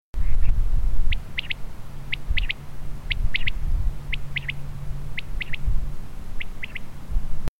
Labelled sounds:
Common Quail (Coturnix coturnix)
- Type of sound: song
- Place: Heufeld, Alb, Baden-Württemberg, Germany
- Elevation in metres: 810
- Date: 2011-07-17 4:40
- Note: at least 11 singing males (3 km2) - note altitude of the area! Outstanding year for Common Quail